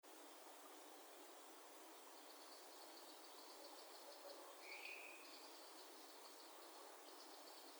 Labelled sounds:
Black Redstart (Phoenicurus ochruros)
- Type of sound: alarm call
- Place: Bobingen / Schwettinger -in Bayern, Germany
- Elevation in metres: 516
- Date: 2018-11-09